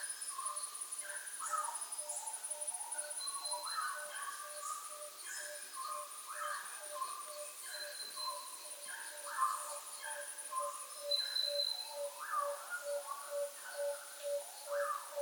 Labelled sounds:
Tawny-bellied Screech Owl (Megascops watsonii)
- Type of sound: song